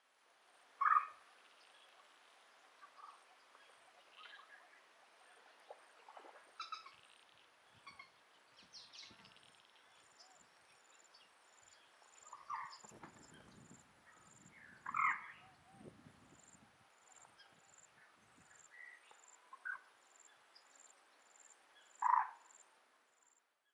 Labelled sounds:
Common Moorhen (Gallinula chloropus)
- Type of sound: call
- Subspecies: meridionalis
- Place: Dallal Bosso river, Boboye, Dosso, Niger
- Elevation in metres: 200
- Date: 2017-01-14 11:30